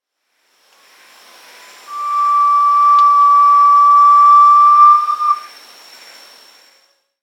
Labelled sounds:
Black-crowned Pitta (Erythropitta ussheri)
- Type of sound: song
- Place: Lower Kinabatangan River, Sabah, Borneo, Malaysia
- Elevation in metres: 20
- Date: 2015-07-22 09:30